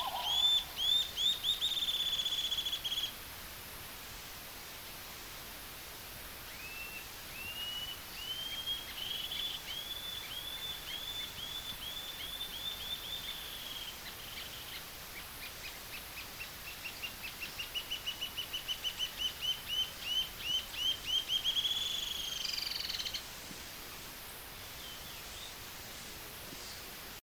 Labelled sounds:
Rufous-tailed Jacamar (Galbula ruficauda)